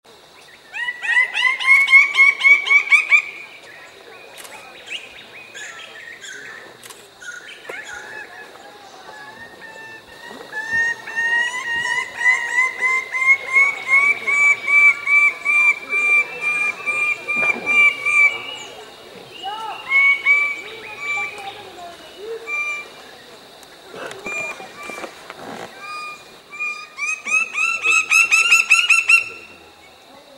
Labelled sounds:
Lesser Bird-of-paradise (Paradisaea minor)
- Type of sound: lekking
- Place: near Kumul Lodge, Enga province, Papua New Guinea
- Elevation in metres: 2800
- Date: 2008-08-21 07:15
- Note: Five lekking males, although calling from just two dominant birds